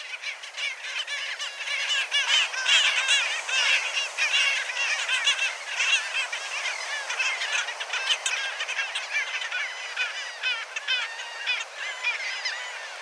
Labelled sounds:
Black Skimmer (Rynchops niger)
- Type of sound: alarm call, call, flight call
- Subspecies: niger
- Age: adult
- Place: El Islote, Mexico
- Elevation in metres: 0
- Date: 2020-06-05 07:00